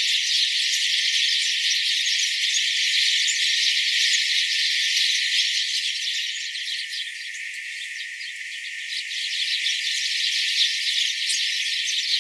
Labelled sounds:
Eurasian Tree Sparrow (Passer montanus)